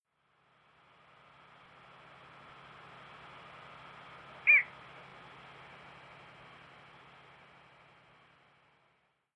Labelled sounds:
Little Bittern (Ixobrychus minutus)
- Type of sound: flight call
- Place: Área Metropolitana de Sevilla (near Isla Mayor), Sevilla, Andalucía, Spain
- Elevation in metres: 0
- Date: 2018-08-07 02:14
- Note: recording was altered a lot because of crickets and dogs.. Though I think the Little Bittern wasn't touched by the alterations